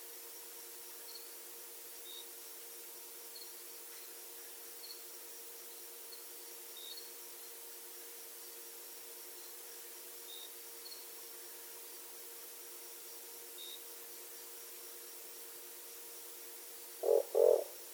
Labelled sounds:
Chaco Owl (Strix chacoensis)
- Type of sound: song